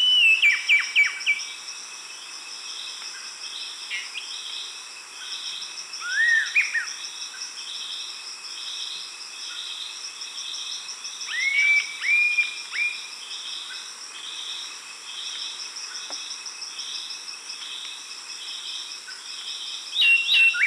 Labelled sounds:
Lawrence's Thrush (Turdus lawrencii)
- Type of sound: song